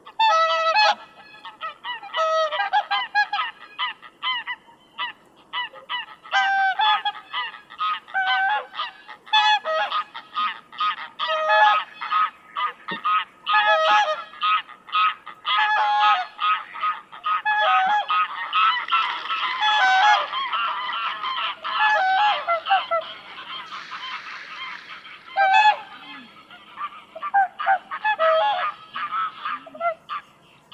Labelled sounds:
Whooper Swan (Cygnus cygnus)
- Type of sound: alarm call